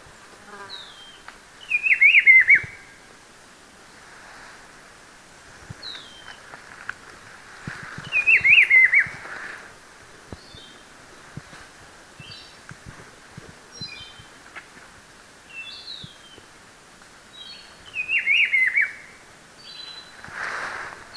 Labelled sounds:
Black-billed Peppershrike (Cyclarhis nigrirostris)
- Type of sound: song